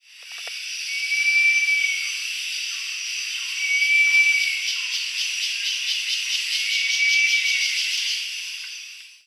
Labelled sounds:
Crested Partridge (Rollulus rouloul)
- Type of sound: call
- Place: nr. Lesan Protection Forest, Kabupaten Berau, Kalimantan Timur, Indonesia
- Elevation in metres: 90
- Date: 2019-07-03 16:00